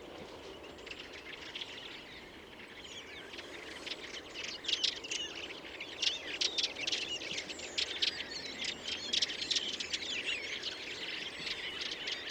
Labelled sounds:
Redwing (Turdus iliacus)